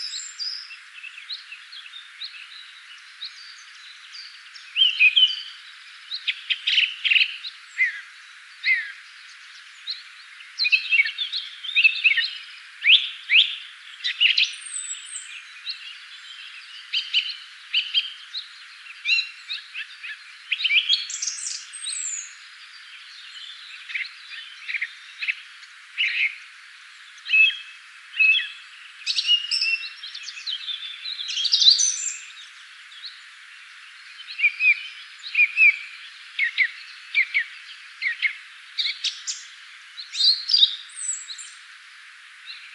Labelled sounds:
Song Thrush (Turdus philomelos)
- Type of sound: song